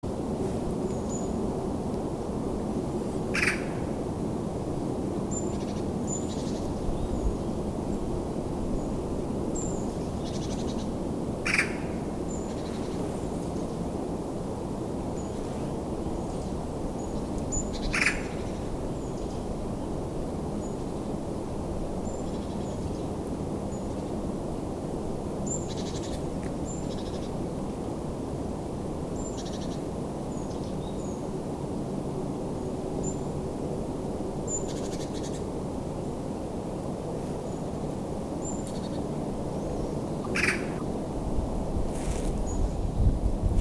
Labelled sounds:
Eurasian Magpie (Pica pica)
- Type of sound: call
- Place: Cheboksary, gorod Cheboksary, Chuvashskaya Respublika, Russian Federation
- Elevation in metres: 70
- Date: 2014-02-27 12:30